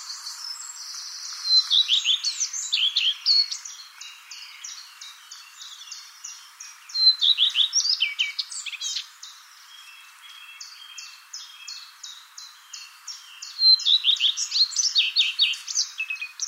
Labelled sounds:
Common Redstart (Phoenicurus phoenicurus)
- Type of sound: song